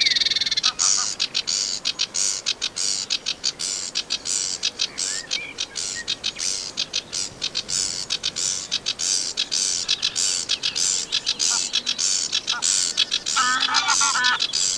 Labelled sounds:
Sedge Warbler (Acrocephalus schoenobaenus)
- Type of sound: song